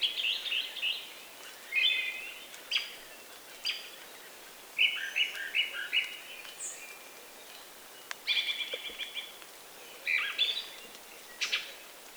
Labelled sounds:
Black Thrush (Turdus infuscatus)
- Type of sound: song